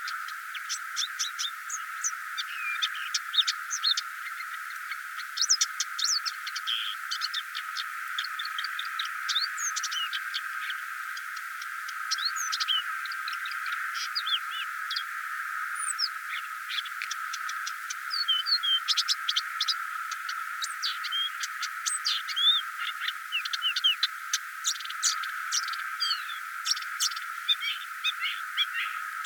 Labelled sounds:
Blyth's Reed Warbler (Acrocephalus dumetorum)
- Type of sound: song